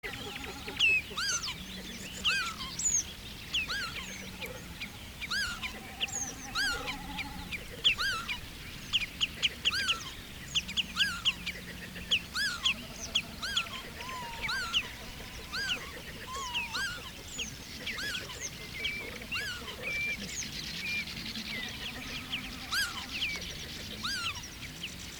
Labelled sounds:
Red-throated Pipit (Anthus cervinus)
- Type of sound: flight call
- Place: Khvadukasy, Krasnochetayskiy rayon, Chuvashia, Russian Federation
- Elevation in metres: 60
- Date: 2017-05-27 06:00